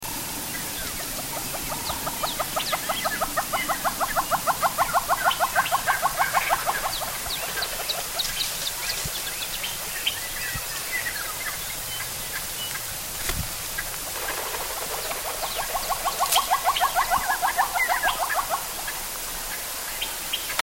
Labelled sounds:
Southern Yellow-billed Hornbill (Tockus leucomelas)
- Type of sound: call
- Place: Erongo, Namibia
- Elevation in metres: 1200
- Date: 2009-11-15 6:06